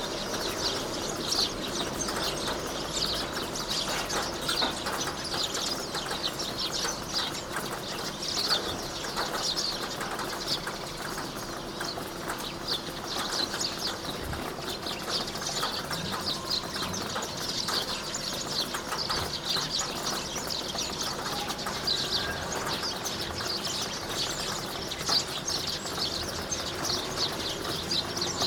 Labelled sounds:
Eurasian Tree Sparrow (Passer montanus)
- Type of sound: choral chirping